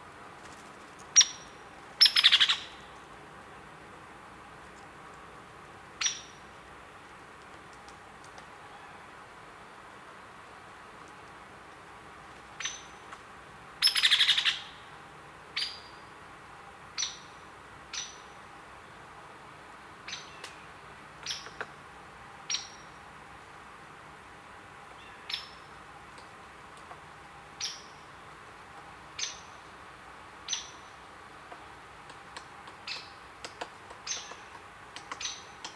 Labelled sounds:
Hairy Woodpecker (Leuconotopicus villosus)
- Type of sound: call